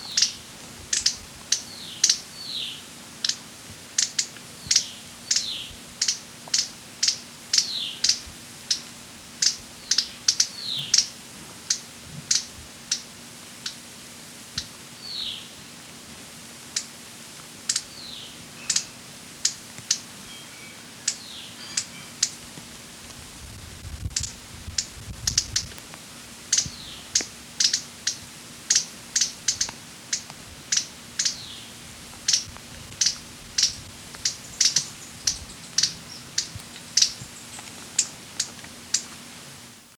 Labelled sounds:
Azara's Spinetail (Synallaxis azarae)